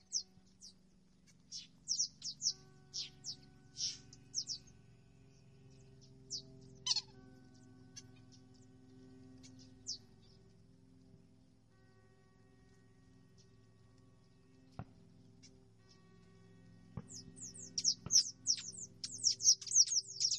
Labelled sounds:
Black-headed Weaver (Ploceus melanocephalus)